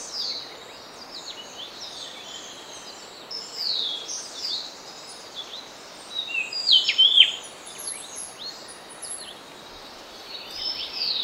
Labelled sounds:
Rufous-breasted Wren (Pheugopedius rutilus)